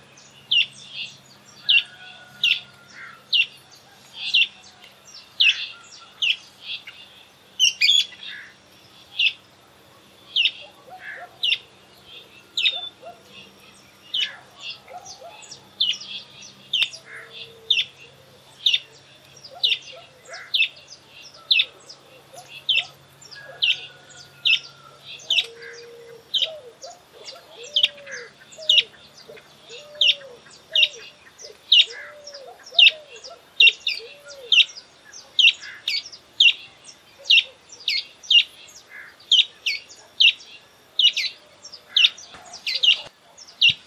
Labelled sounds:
Sooty-fronted Spinetail (Synallaxis frontalis)